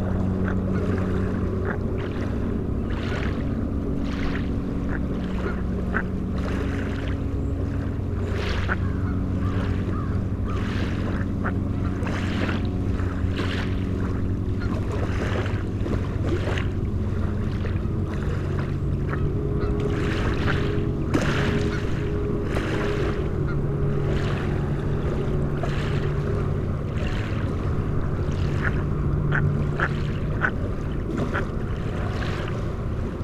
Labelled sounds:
Common Merganser (Mergus merganser)
- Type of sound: call